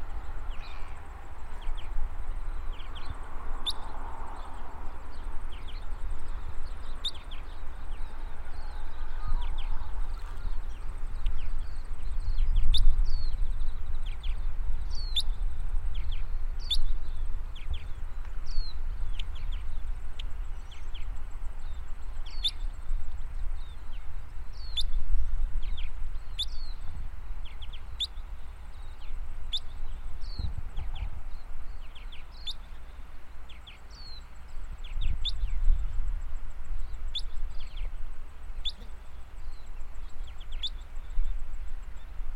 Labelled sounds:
Double-banded Plover (Charadrius bicinctus)
- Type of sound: alarm call